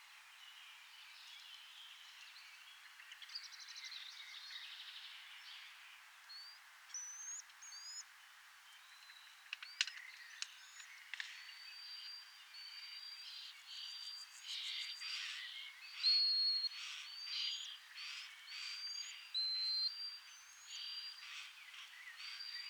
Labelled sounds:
Common Sandpiper (Actitis hypoleucos)